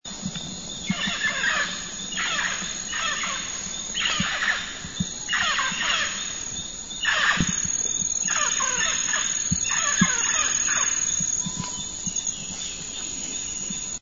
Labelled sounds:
Southern Mealy Amazon (Amazona farinosa)
- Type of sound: song
- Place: Siete Julio, near Riberalta, Bolivia
- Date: 2000-10-09